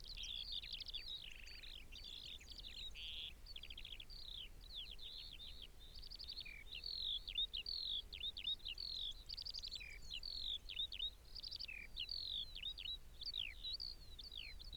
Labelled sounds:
Eurasian Skylark (Alauda arvensis)
- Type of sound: song